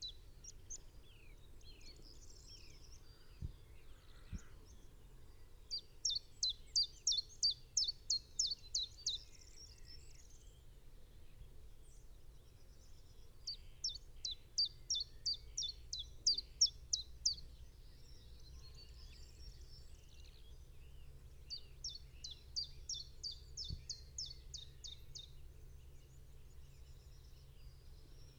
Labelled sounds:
Common Chiffchaff (Phylloscopus collybita)
- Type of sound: song